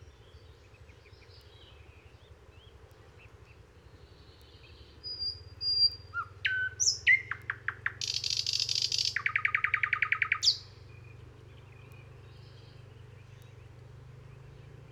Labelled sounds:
Thrush Nightingale (Luscinia luscinia)
- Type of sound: song